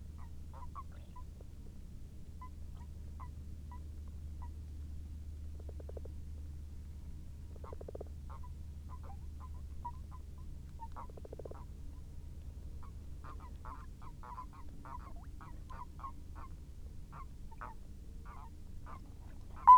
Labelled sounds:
Common Toad (Bufo bufo)
- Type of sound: advertisement call